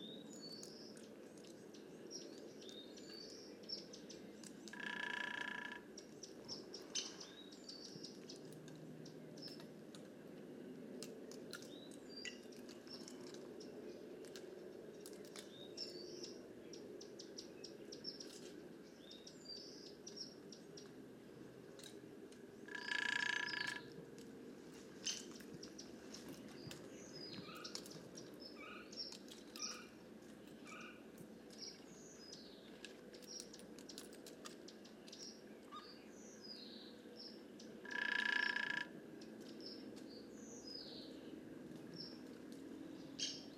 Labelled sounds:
Ladder-backed Woodpecker (Dryobates scalaris)